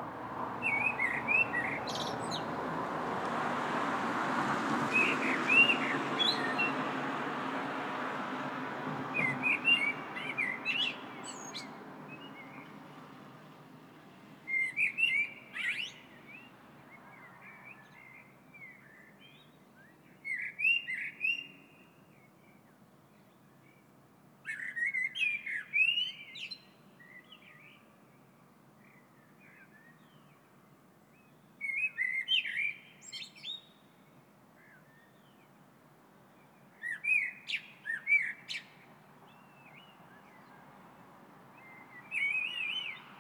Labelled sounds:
Common Blackbird (Turdus merula)